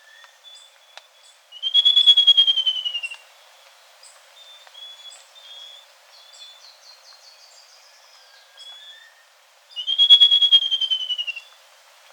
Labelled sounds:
Slaty-crowned Antpitta (Grallaricula nana)
- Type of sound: song
- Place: Napo, Guacamayos ridge, Ecuador
- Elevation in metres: 2300
- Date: 2002-11-20 00:00